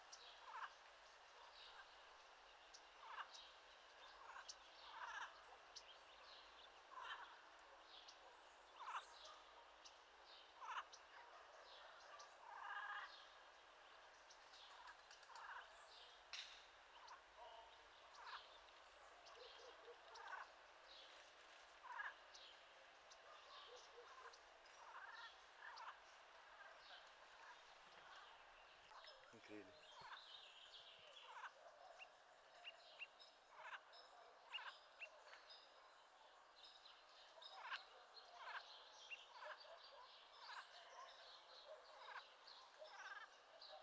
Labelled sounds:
Yellow-headed Amazon (Amazona oratrix)
- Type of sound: call
- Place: Oaxaca, San Augustin Etla, terreno de Golf, Mexico
- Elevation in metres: 1700
- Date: 2021-01-03 09:00